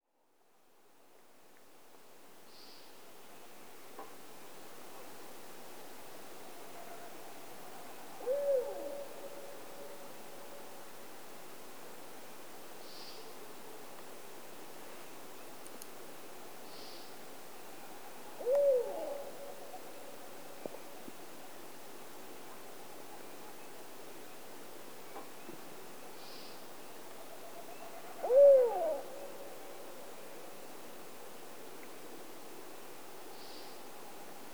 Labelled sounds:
Barred Owl (Strix varia)
- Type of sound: alarm call
- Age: adult
- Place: Gay Road, North Saint Peters Bay, Prince Edward Island, Canada
- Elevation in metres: 20
- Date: 2023-05-07 03:23
- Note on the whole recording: Normalized -3 dB SNR 45 dB (ISO/ITU) quality B